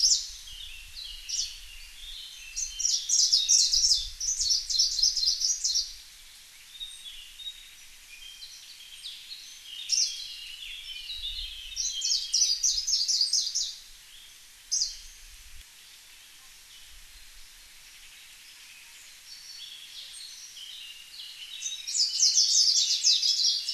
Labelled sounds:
Greenish Warbler (Phylloscopus trochiloides)